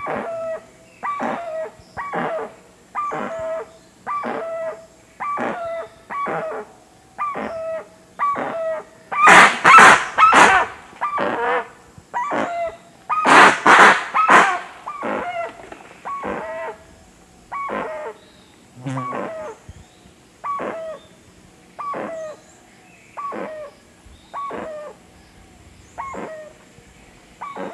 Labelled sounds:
Spix's Guan (Penelope jacquacu)
- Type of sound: call